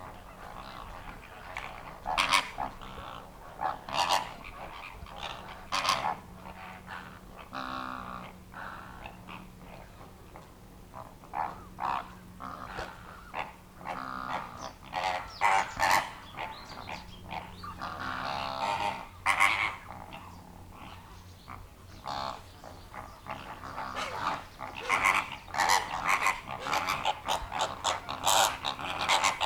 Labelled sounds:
Greater Flamingo (Phoenicopterus roseus)
- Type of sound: call